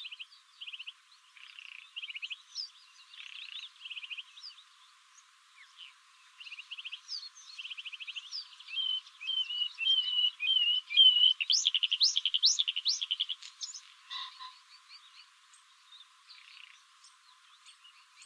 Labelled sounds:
Bluethroat (Luscinia svecica)
- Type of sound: song